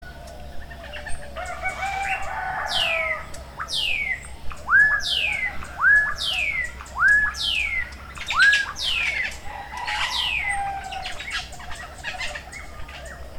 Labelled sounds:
Melodious Blackbird (Dives dives)
- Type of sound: call, song
- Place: Chomes, Puntarenas, Costa Rica
- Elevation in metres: 0
- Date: 2017-01-24 06:00